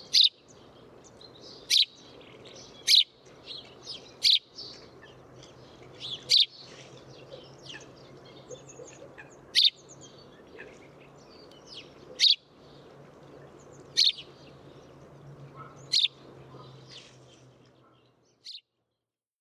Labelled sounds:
House Sparrow (Passer domesticus)
- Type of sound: call